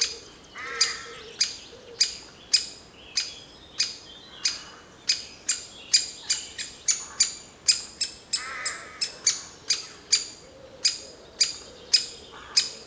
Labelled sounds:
Great Spotted Woodpecker (Dendrocopos major)